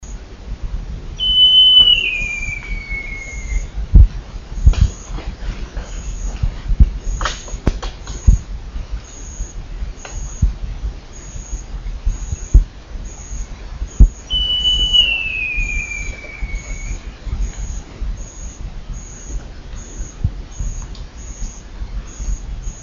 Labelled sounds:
Great Jacamar (Jacamerops aureus)
- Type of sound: song
- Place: Brazil Alta Floresta, MT, Brazil
- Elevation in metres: 290
- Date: 2005-12-19 13:00